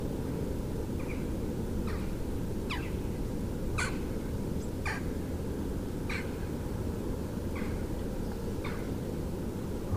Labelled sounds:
Western Jackdaw (Coloeus monedula)
- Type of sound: call
- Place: Roosendaal, Roosendaal, Noord-Brabant, Netherlands
- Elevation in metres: 10
- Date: 2020-10-01 18:49
- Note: De opname is niet aangepast